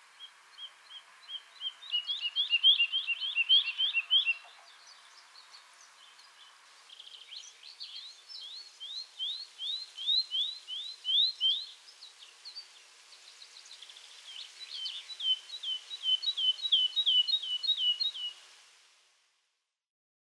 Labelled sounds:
Woodlark (Lullula arborea)
- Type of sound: song